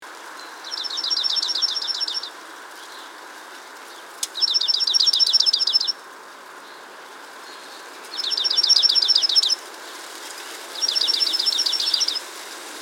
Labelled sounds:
Dark-eyed Junco (Junco hyemalis)
- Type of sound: song
- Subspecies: hyemalis
- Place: Bancroft Neighborhood, Minneapolis, Hennepin County, Minnesota, United States
- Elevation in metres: 260
- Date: 2015-03-12 10:00